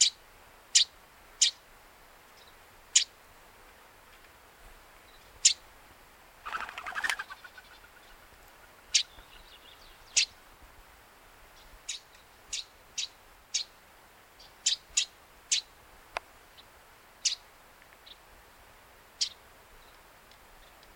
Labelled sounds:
Plain Leaf Warbler (Phylloscopus neglectus)